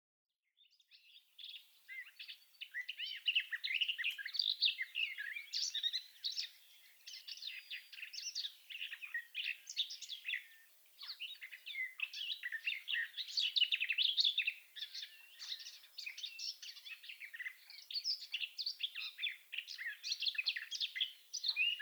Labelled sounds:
Garden Warbler (Sylvia borin)
- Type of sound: song
- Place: Helgøya, Ringsaker, Hedmark, Norway
- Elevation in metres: 280
- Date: 2016-05-27 08:40